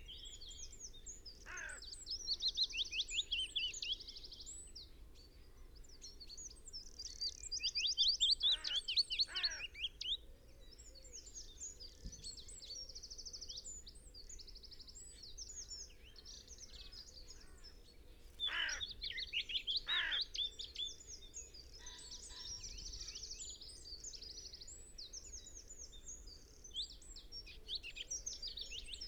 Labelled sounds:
Willow Warbler (Phylloscopus trochilus)